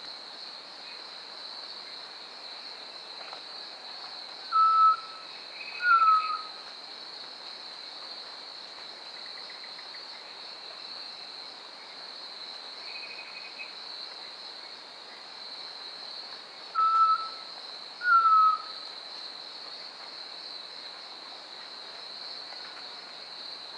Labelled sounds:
Mindanao Scops Owl (Otus mirus)
- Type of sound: song